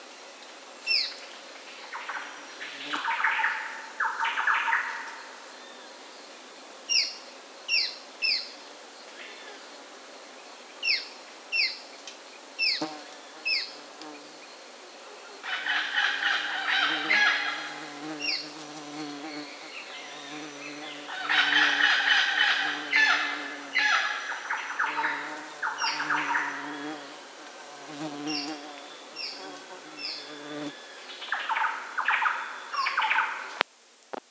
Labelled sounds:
Silvery-flanked Antwren (Myrmotherula luctuosa)
- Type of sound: call